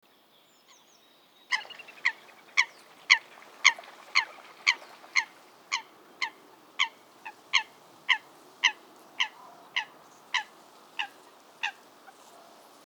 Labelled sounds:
Eurasian Coot (Fulica atra)
- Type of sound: call
- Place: Les Bréviaires, Yvelines, Île-de-France, France
- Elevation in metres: 170
- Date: 1993-03-12 11:00